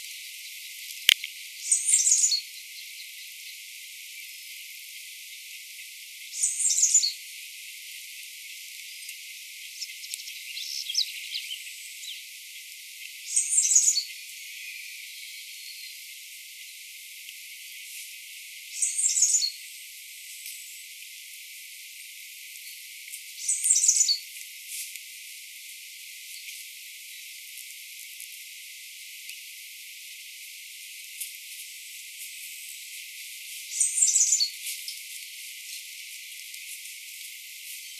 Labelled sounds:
Blue-black Grassquit (Volatinia jacarina)
- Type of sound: song
- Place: Moyobamba, San Martín, Peru
- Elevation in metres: 850
- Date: 2018-09-07 06:00